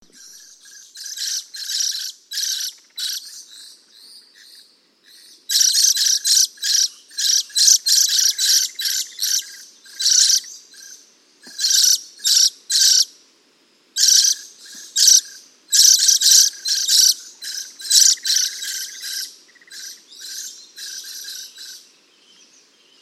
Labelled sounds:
Olive-headed Lorikeet (Trichoglossus euteles)
- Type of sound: call
- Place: Alor Selatan, Kabupaten Alor, Nusa Tenggara Timur, Indonesia
- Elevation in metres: 1100
- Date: 2017-06-17 07:00